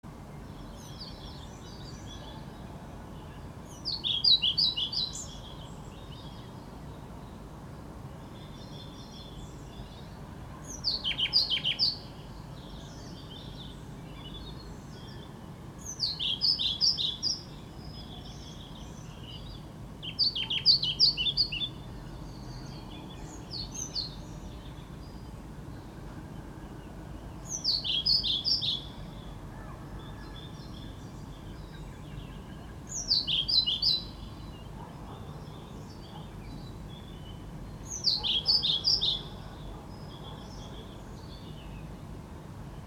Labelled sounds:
European Pied Flycatcher (Ficedula hypoleuca)
- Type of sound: song
- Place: Башмачникова (near Cheboksary), gorod Cheboksary, Chuvashia, Russian Federation
- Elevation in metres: 160
- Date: 2019-05-28 07:30